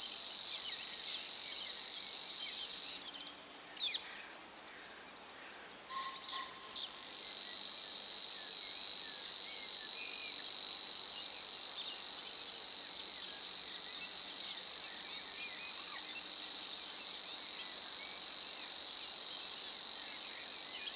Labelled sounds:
Savi's Warbler (Locustella luscinioides)